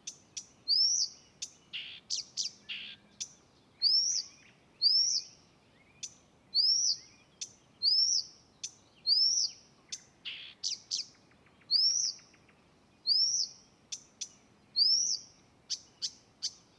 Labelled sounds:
Blyth's Reed Warbler (Acrocephalus dumetorum)
- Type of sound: song